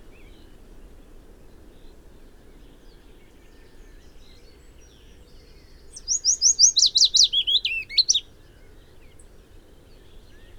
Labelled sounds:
Willow Warbler (Phylloscopus trochilus)
- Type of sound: song